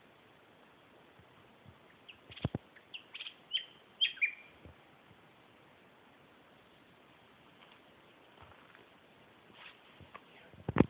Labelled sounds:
Common Nightingale (Luscinia megarhynchos)
- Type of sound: song